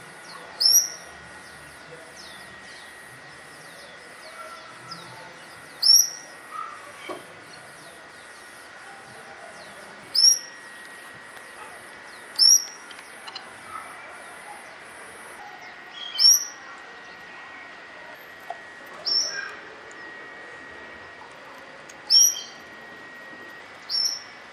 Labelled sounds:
Yellow-olive Flatbill (Tolmomyias sulphurescens)
- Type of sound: call, song
- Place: Caldas Novas-Goiás: Pousada Jardim das Primaveras, Brazil
- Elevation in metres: 700
- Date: 2022-08-26 10:59